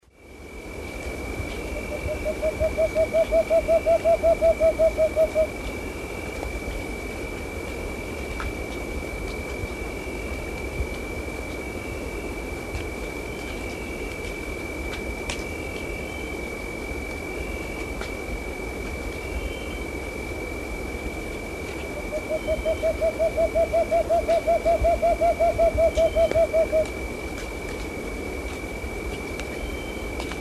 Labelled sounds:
Cinnamon Screech Owl (Megascops petersoni)
- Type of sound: song
- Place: Zamora-Chinchipe: Quebrada Christopher Parson, Reserva Tapichalaca, Ecuador
- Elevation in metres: 2100
- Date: 2004-02-03 20:00